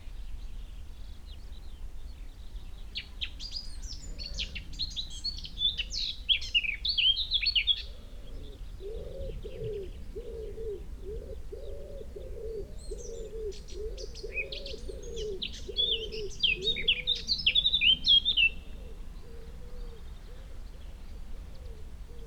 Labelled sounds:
Eurasian Blackcap (Sylvia atricapilla)
- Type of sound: song